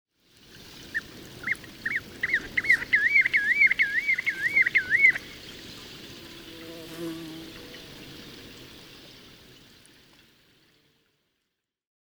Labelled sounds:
Common Ringed Plover (Charadrius hiaticula)
- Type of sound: song
- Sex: male
- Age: adult
- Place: Folldal kommune, Innlandet, Norway
- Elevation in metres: 1000
- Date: 2021-06-01 16:36